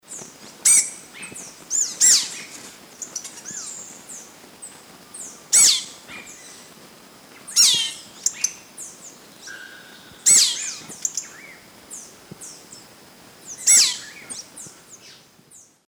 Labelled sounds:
Black-throated Grosbeak (Saltator fuliginosus)
- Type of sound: call
- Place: Ubatuba, SP. Sertao das Cotias., Brazil
- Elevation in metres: 100
- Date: 1997-06-22 08:58